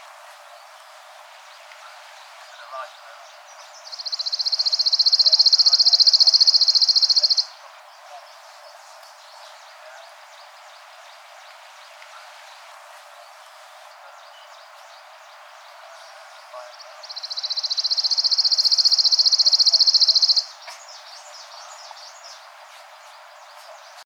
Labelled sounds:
Emei Leaf Warbler (Phylloscopus emeiensis)
- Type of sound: song